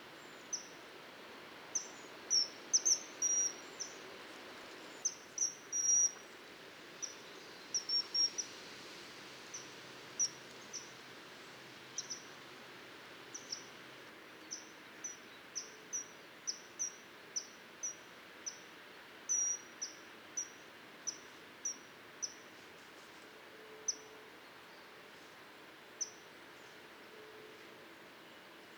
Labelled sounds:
Common Kingfisher (Alcedo atthis)